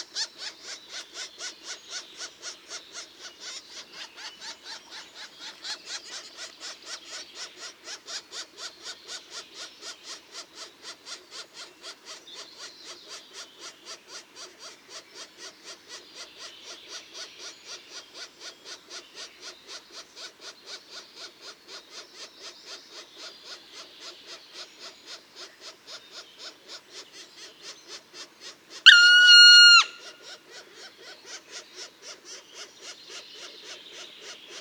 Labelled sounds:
Black Woodpecker (Dryocopus martius)